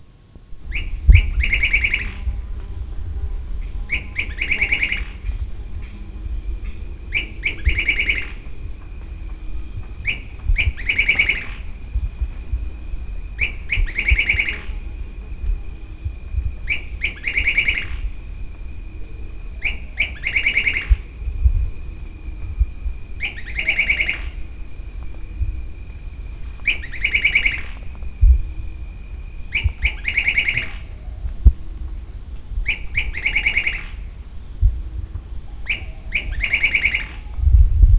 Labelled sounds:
Brown-rumped Foliage-gleaner (Automolus melanopezus)
- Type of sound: call
- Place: Cocha Cashu Biological Station, Manu National Park, Peru
- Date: 2001-09-09
- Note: Response to playback. Bird approached on playback. long series of loud call notes. Habitat: Evergreen lowland forest, Flood plain forest. Ref: CC6B648